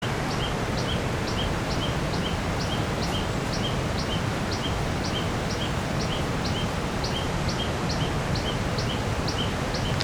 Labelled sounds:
Common Tailorbird (Orthotomus sutorius)
- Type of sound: song
- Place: Krông Bông, Đắk Lắk, Vietnam
- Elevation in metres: 650
- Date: 2015-12-29 09:00